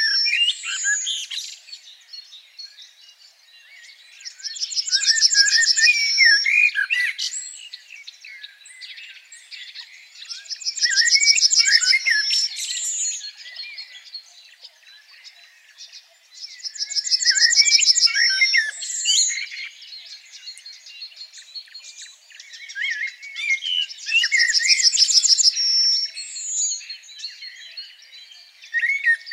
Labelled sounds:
Yellowhammer (Emberiza citrinella)
- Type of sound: song